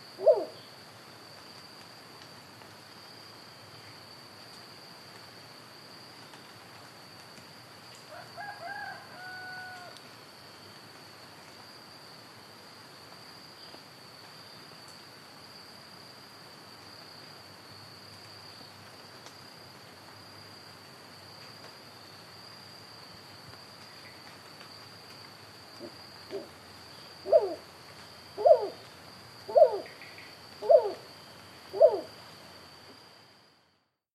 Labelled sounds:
Mottled Owl (Strix virgata)
- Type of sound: song